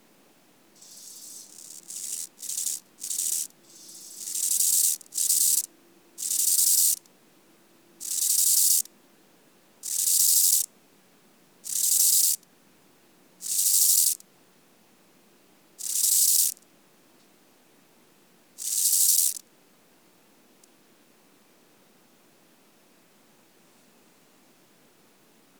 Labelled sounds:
Eisentraut's Bow-winged Grasshopper (Chorthippus eisentrauti)
- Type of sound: calling song